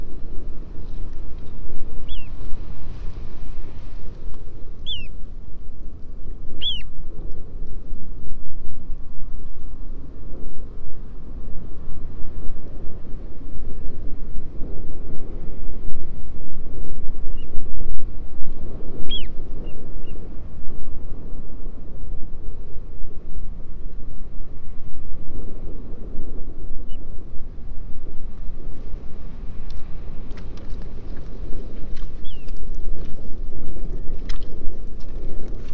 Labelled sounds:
Little Ringed Plover (Charadrius dubius)
- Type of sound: call
- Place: Tacumshin Lake (East End), County Wexford, Ireland
- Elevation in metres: 0
- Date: 2022-07-15 19:30